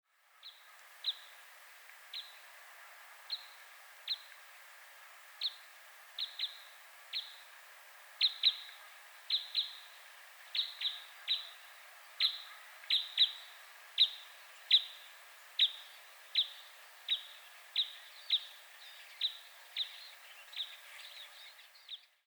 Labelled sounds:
Red Crossbill (Loxia curvirostra)
- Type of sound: flight call
- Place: Gmina Lipowiec Kościelny, Mława County, Masovian Voivodeship, Poland
- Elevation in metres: 160
- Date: 2014-01-02 09:30
- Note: Habitat: coniferous forest - larch and pine